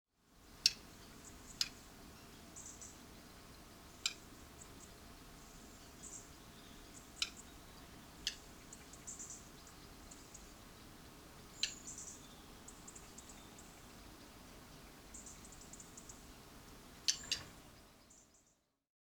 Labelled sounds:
Black Redstart (Phoenicurus ochruros)
- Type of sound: call
- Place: Cordes-sur-Ciel, Tarn, Occitanie, France
- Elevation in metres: 280
- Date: 2022-12-02 07:40